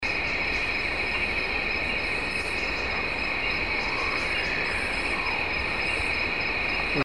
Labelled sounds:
Wattled Guan (Aburria aburri)
- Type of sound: song
- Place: Reserva La Forzosa (Vereda Roble arriba), Anori, Antioquia, Colombia
- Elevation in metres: 1800
- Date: 2000-06-03